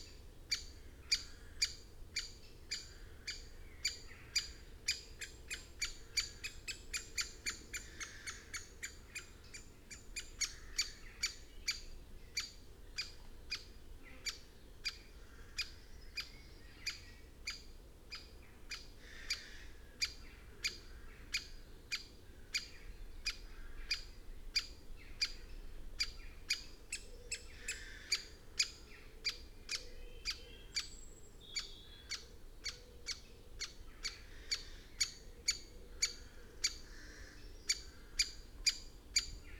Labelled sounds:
Great Spotted Woodpecker (Dendrocopos major)